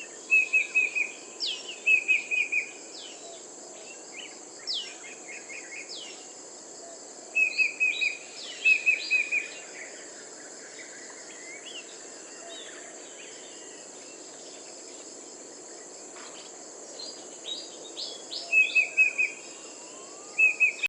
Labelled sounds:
Banded Bay Cuckoo (Cacomantis sonneratii)
- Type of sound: call